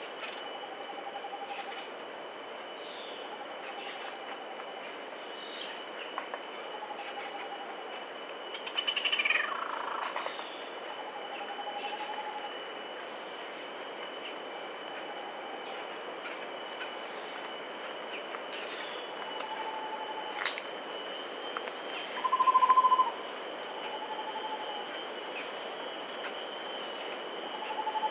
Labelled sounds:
Chestnut-winged Babbler (Cyanoderma erythropterum)
- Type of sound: call